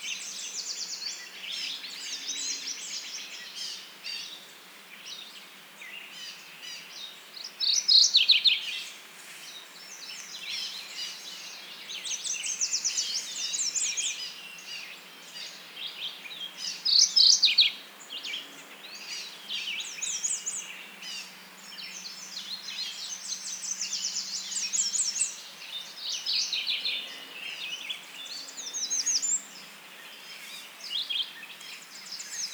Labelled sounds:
Mourning Warbler (Geothlypis philadelphia)